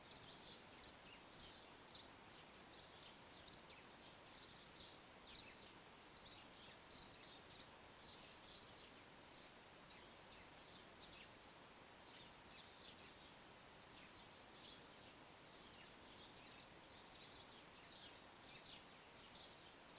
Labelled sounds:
House Sparrow (Passer domesticus)
- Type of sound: call
- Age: adult
- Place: Great Britain (near Warminster), Wiltshire, England, United Kingdom
- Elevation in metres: 110
- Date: 2021-01-08 15:00
- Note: This is my first recording for xeno. I have a good population of House Sparrows in my garden